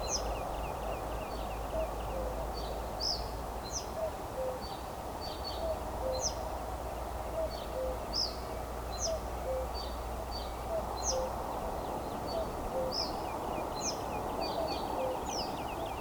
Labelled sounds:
Common Reed Bunting (Emberiza schoeniclus)
- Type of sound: song